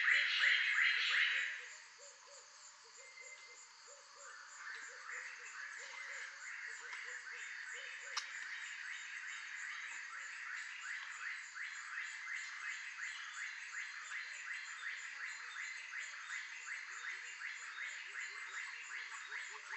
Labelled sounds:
Stone Partridge (Ptilopachus petrosus)
- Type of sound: song